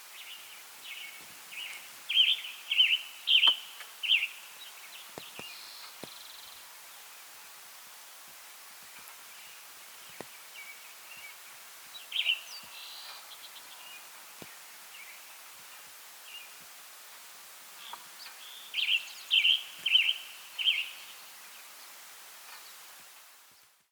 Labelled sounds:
Western Tanager (Piranga ludoviciana)
- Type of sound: song